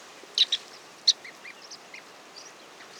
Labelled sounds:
Semipalmated Sandpiper (Calidris pusilla)
- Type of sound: flight call
- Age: juvenile
- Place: Île-de-Sein, Finistère, Bretagne, France
- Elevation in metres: 0
- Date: 2020-09-05 08:00